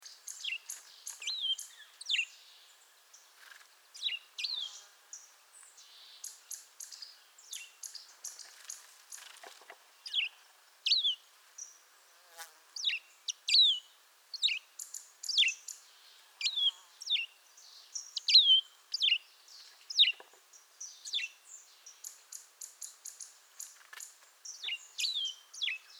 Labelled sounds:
Hutton's Vireo (Vireo huttoni)
- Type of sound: subsong
- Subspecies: stephensi
- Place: Crest Trail, Chiricahua Mountains, United States
- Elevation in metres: 2600
- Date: 2020-08-14 10:58